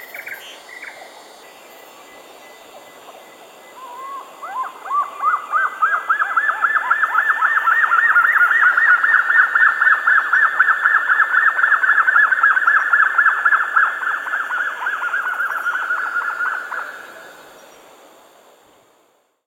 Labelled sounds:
Bushy-crested Hornbill (Anorrhinus galeritus)
- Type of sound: song